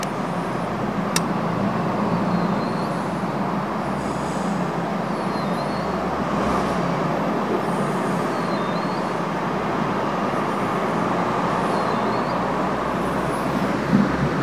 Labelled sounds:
Band-winged Nightjar (Systellura longirostris)
- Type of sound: song
- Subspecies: longirostris
- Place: Vila Isabel, Rio de Janeiro, Brazil
- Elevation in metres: 20
- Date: 2018-07-15 00:00
- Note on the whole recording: Lots of traffic noise, even so late at night, but despite the bird being c. 30-40 m away from me still clearly audible!